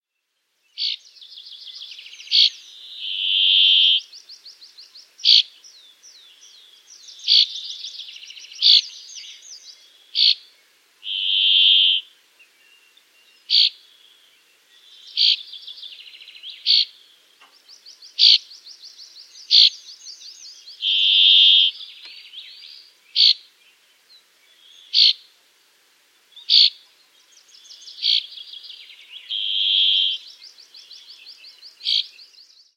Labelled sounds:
Brambling (Fringilla montifringilla)
- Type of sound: call
- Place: Staupshaugen, Levanger, Nord-Trøndelag, Norway
- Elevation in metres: 20
- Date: 2017-05-09 08:00